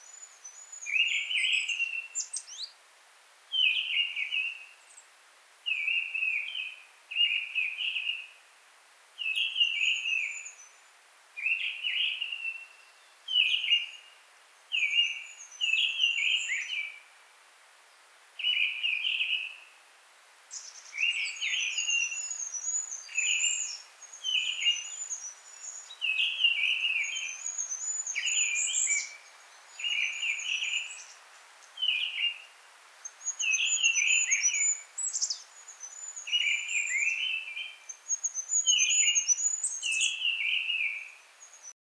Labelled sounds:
Mistle Thrush (Turdus viscivorus)
- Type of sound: song
- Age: adult
- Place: Teufelsküche, Landsberg (near Landsberg am Lech), Upper Bavaria, Bavaria, Germany
- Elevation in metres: 650
- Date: 2022-02-10 10:40
- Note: Weather windy but sunny. First Mistle Thrush I heard this year. Cut of a long recording with Goldcrest